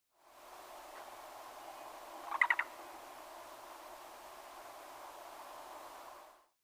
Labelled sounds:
Black-billed Cuckoo (Coccyzus erythropthalmus)
- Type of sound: call
- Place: Elkins Park, PA, United States
- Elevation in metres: 60
- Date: 2014-05-25 02:53